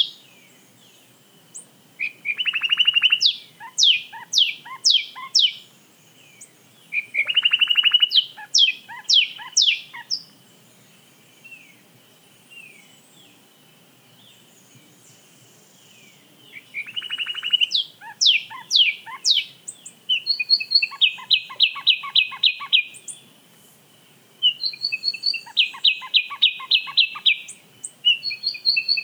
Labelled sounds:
Sepia-brown Wren (Cinnycerthia olivascens)